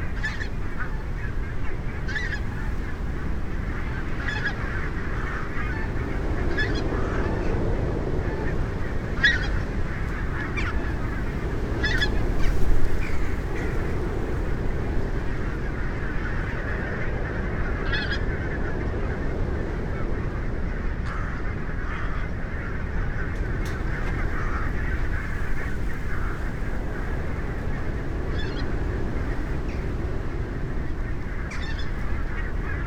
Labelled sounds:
Barnacle Goose (Branta leucopsis)